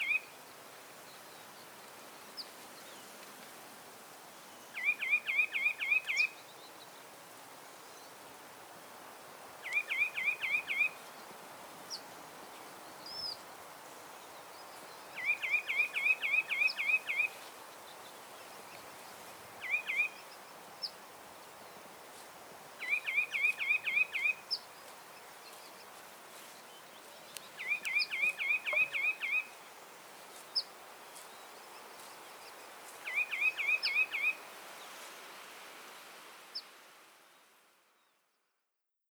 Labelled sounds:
White-breasted Nuthatch (Sitta carolinensis)
- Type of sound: song